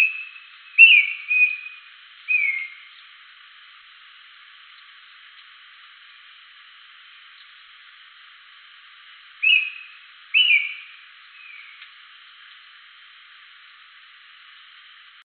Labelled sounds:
Chestnut-backed Antbird (Poliocrania exsul)
- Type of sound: song